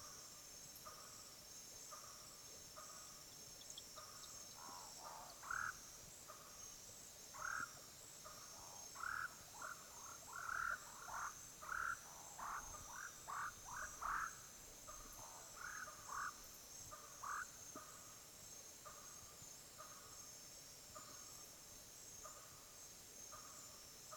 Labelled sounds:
Blackish Nightjar (Nyctipolus nigrescens)
- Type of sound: call